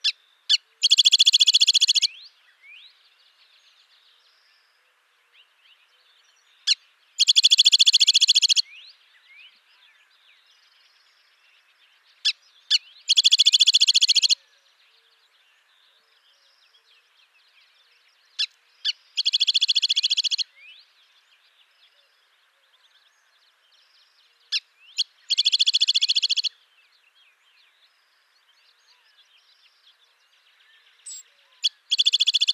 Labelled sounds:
Canyon Towhee (Melozone fusca)
- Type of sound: song